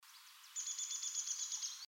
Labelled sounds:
Downy Woodpecker (Dryobates pubescens)
- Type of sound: call
- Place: Cranberry Lake Park, Oakland County, Michigan, United States
- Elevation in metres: 300
- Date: 2016-05-12 09:00